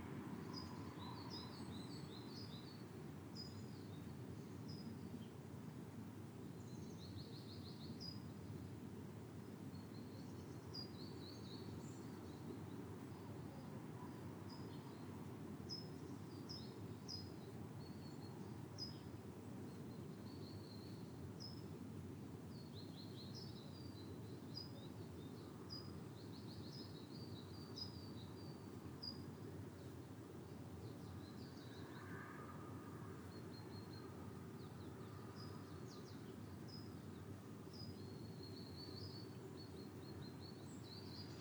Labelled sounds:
Eurasian Blue Tit (Cyanistes caeruleus)
- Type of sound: call